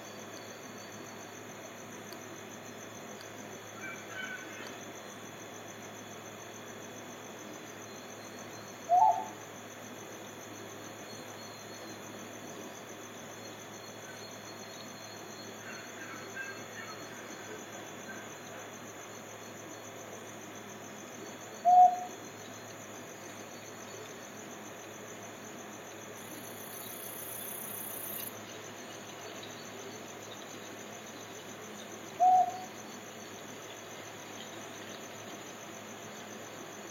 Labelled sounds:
Pemba Scops Owl (Otus pembaensis)
- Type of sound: song